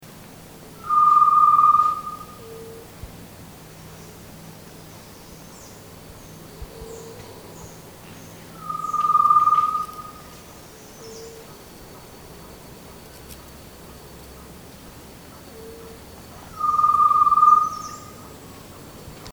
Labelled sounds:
Grey Tinamou (Tinamus tao)
- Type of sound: song
- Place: RNA El Dorado, Sierra de Santa Marta, Magdalena, Colombia
- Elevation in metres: 2000
- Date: 2016-02-19 07:30